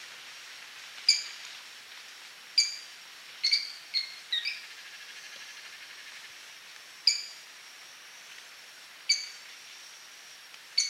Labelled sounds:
White-bellied Tody-Tyrant (Hemitriccus griseipectus)